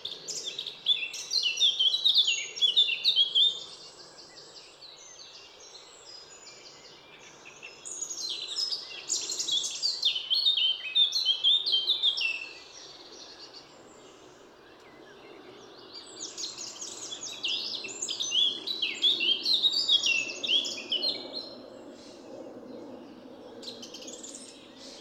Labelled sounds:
Eurasian Blackcap (Sylvia atricapilla)
- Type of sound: song